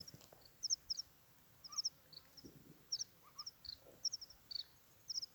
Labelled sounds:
Ruff (Calidris pugnax)
- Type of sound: call
- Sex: female
- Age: adult
- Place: Enontekiö, Tunturi Lapland, Lapland, Finland
- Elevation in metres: 700
- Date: 2022-07-11 11:30
- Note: The recording has only been cut shorter, not filtered or modified in other ways